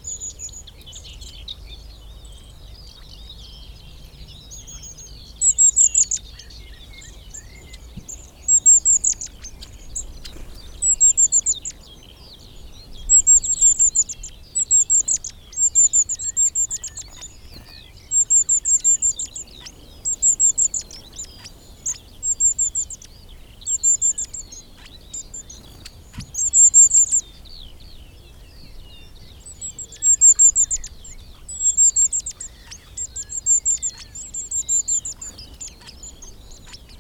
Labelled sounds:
Long-tailed Tit (Aegithalos caudatus)